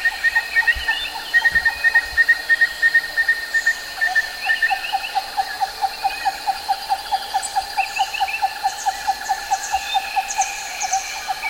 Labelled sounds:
Mountain Barbet (Psilopogon monticola)
- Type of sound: song